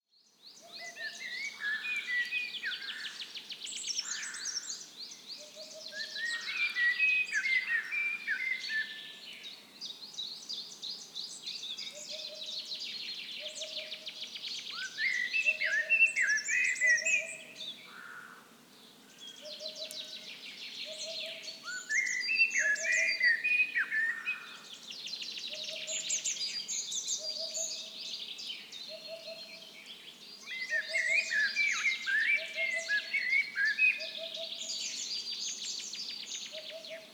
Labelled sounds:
Eurasian Hoopoe (Upupa epops)
- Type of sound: call, song
- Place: Darkesh, Maneh Va Samalqan, North Khorasan Province, Iran
- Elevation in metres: 1600
- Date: 2022-04-30 08:10
- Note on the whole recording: m10 + clippy em172 (no hoopoe to be heard in the last minute of the recording, this was first uploaded as a soundscape)